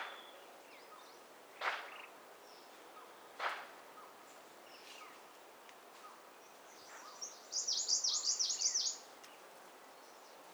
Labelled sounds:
Blyth's Leaf Warbler (Phylloscopus reguloides)